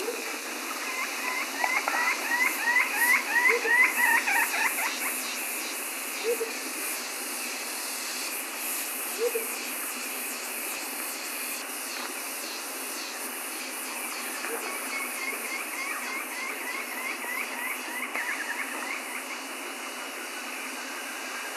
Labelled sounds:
Planalto Woodcreeper (Dendrocolaptes platyrostris)
- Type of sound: song
- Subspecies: intermedius
- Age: adult
- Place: Rio Balsas, Monte do Carmo, Tocantins, Brazil
- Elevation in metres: 420
- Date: 2020-11-19 07:00